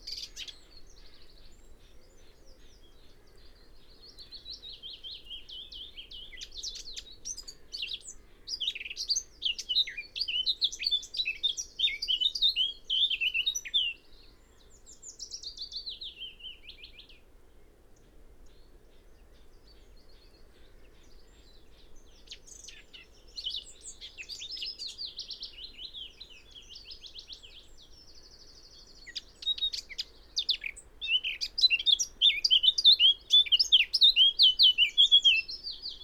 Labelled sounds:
Eurasian Blackcap (Sylvia atricapilla)
- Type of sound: song